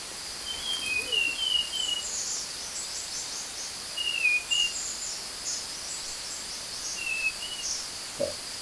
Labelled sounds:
Mangrove Blue Flycatcher (Cyornis rufigastra)
- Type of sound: song
- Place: Nug As Alcoy Cebu, Philippines
- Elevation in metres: 200
- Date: 2019-04-24 08:30